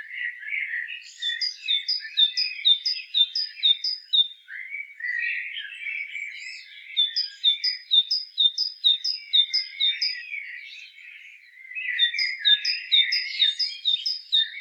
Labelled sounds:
Great Tit (Parus major)
- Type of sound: song